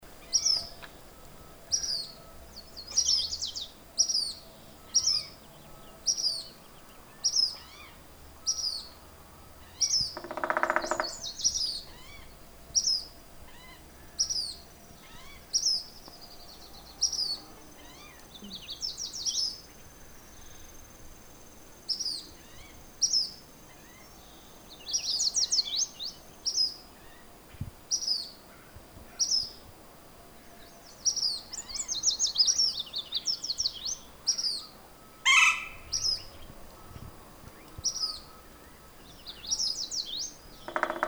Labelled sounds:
Black Phoebe (Sayornis nigricans)
- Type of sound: song
- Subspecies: semiater
- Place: San Bernardino National Wildlife Refuge, Cochise County, Arizona, United States
- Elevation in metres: 1100
- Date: 2012-04-04 09:26